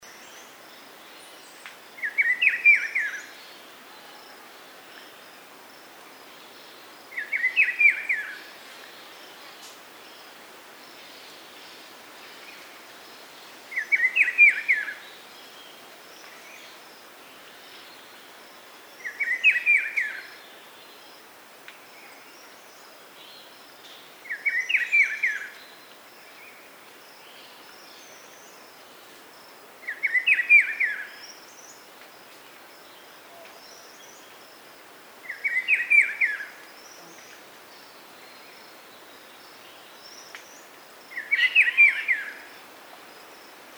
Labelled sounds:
Rufous-browed Peppershrike (Cyclarhis gujanensis)
- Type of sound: song
- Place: Rio Tatuamunha, Porto de Pedras, Alagoas, Brazil
- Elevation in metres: 10
- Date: 2015-01-02 05:17